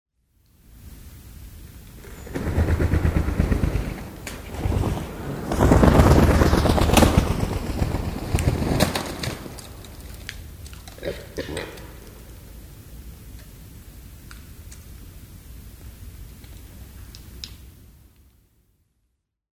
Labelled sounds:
Western Capercaillie (Tetrao urogallus)
- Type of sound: call
- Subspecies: crassirostris
- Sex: male
- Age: adult
- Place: Gmina Augustów (near Augustów), augustowski, podlaskie, Poland
- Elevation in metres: 120
- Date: 2022-03-12 00:00